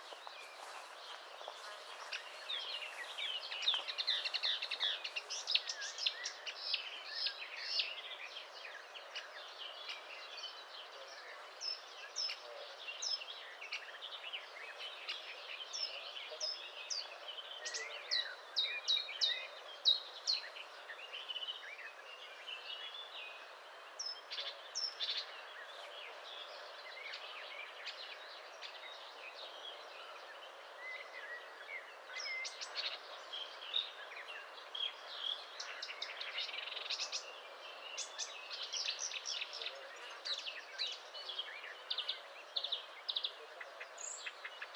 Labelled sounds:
Marsh Warbler (Acrocephalus palustris)
- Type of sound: song